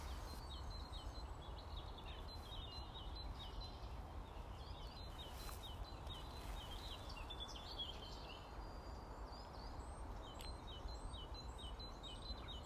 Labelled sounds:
Great Tit (Parus major)
- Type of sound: call, song
- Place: Great Britain, Windsor and Maidenhead, England, United Kingdom
- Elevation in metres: 70
- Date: 2019-05-09 07:30
- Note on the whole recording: Need help with 2 birds of interest here - the first one is the 2 note song at the beginning of the audio (great tit?); the second one is the call starting from 0:10 till the end